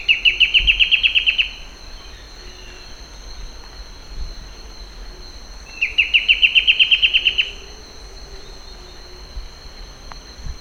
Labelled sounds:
Tinnmaurfugl (Cercomacra tyrannina)
- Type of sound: song